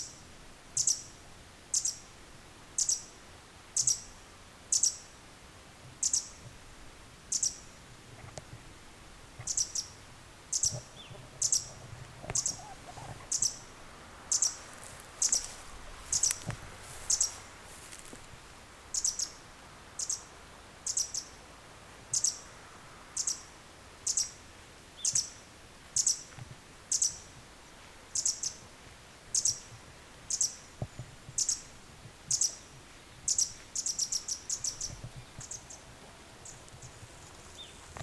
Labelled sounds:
Lesser Violetear (Colibri cyanotus)
- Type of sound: song